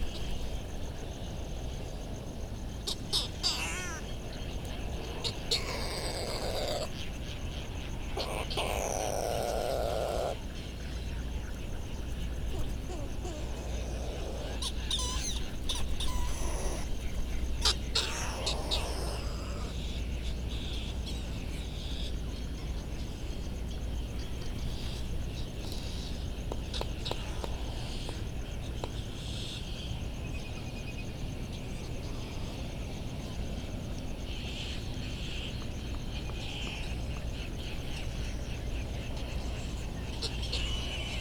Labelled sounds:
Bonin Petrel (Pterodroma hypoleuca)